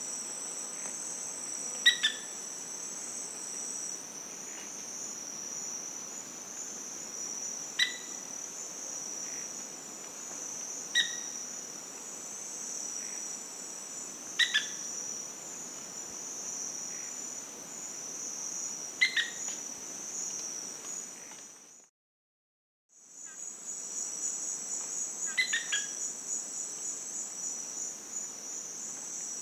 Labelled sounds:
Boat-billed Tody-Tyrant (Hemitriccus josephinae)